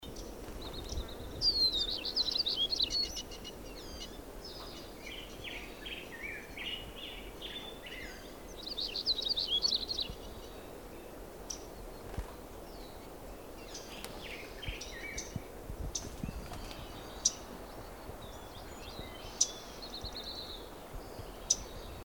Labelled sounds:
Black-throated Grey Warbler (Setophaga nigrescens)
- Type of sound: call, song
- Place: Los Manzanos, Sierra San Pedro Martir, Baja California, Mexico
- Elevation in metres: 1700
- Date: 2006-05-08